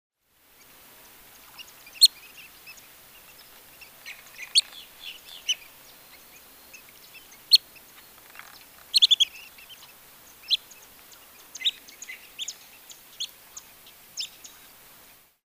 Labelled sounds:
Long-billed Dowitcher (Limnodromus scolopaceus)
- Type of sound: call, flight call
- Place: River Lakes Conservation Area near Viera, Brevard Co, Florida, United States
- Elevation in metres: 0
- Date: 2018-12-06 08:35
- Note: rapid calls in flight